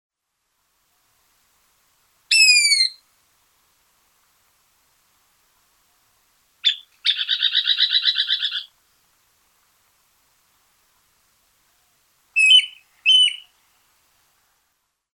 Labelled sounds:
Yellow-browed Woodpecker (Piculus aurulentus)
- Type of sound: call
- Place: Parque Nacional Itatiaia (arriba), Rio de Janeiro, Brazil
- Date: 2004-02-20